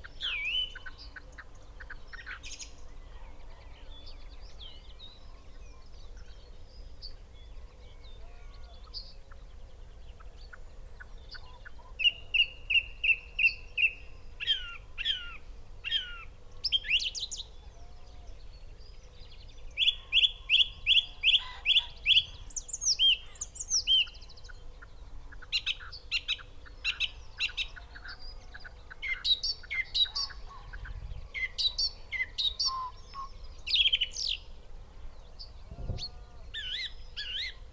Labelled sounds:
Song Thrush (Turdus philomelos)
- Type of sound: song